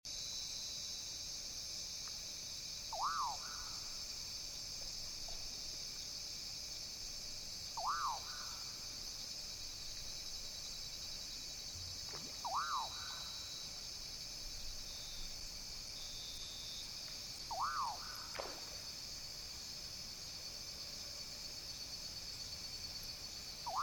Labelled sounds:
Pauraque (Nyctidromus albicollis)
- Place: PNN Chiribiquete, cunaré- Amú, Colombia
- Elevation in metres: 350
- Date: 2001-01-02